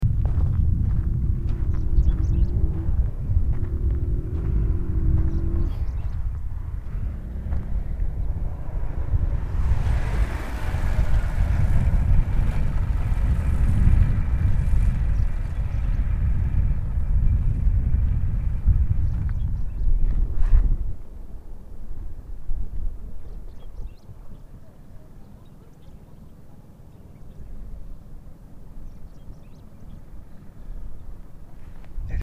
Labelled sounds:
Hellmayr's Pipit (Anthus hellmayri)
- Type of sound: song
- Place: Abra Pampa, Cochinoca, Jujuy Province, Argentina
- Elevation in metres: 3500
- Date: 2013-01-20 12:00